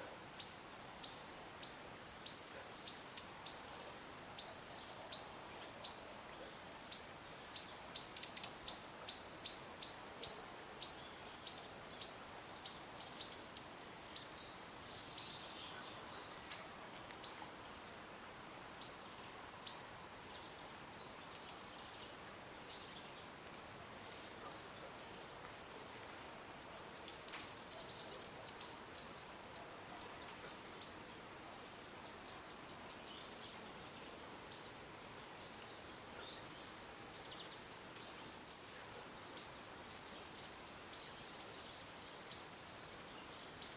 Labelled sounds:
European Pied Flycatcher (Ficedula hypoleuca)
- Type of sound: call